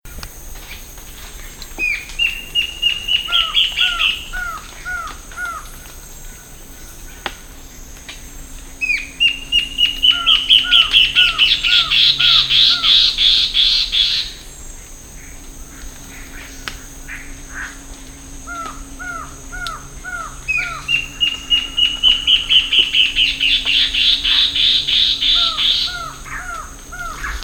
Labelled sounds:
Rondonia Warbling Antbird (Hypocnemis ochrogyna)
- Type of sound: song
- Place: José Miguel de Velasco, Santa Cruz Department, Bolivia
- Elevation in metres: 170
- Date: 2017-04-06 10:00